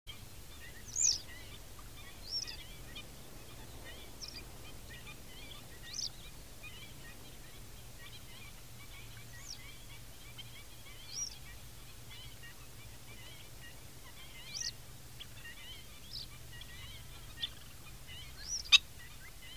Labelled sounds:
Western Yellow Wagtail (Motacilla flava)
- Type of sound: song
- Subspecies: iberiae
- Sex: male
- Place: salinas de bonanza, sanlúcar de barrameda, cádiz, andalucía, Spain
- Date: 2016-06-18